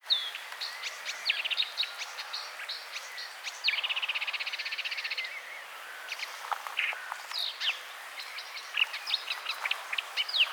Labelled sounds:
Marsh Warbler (Acrocephalus palustris)
- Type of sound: song
- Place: Main-Kinzig-Kreis (near Maintal), Darmstadt, Hessen, Germany
- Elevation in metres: 100
- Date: 2022-05-22 08:00